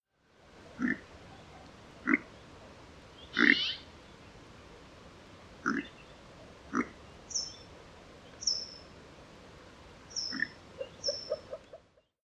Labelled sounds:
Smew (Mergellus albellus)
- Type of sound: song
- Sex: male
- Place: Malå Municipality, Västerbottens län, Sweden
- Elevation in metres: 380
- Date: 2020-05-25 08:30
- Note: Breeding site